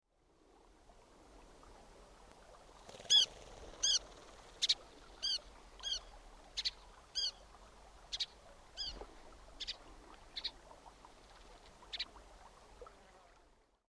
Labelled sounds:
Pere David's Snowfinch (Pyrgilauda davidiana)
- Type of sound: call
- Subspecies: potanini
- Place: Buyant, Khovd, Mongolia
- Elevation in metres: 2000
- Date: 2022-09-01 17:00